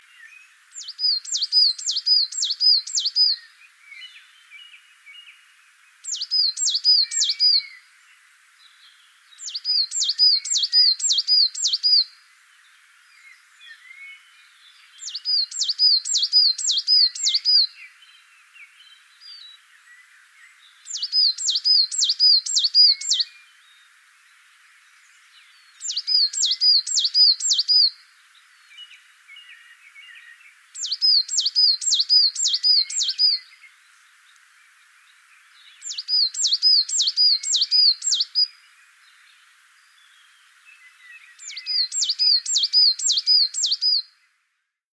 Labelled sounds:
Coal Tit (Periparus ater)
- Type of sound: song
- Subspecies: ater
- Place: Grünenbergpass, Bern, Switzerland
- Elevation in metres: 1600
- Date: 2017-04-24 07:30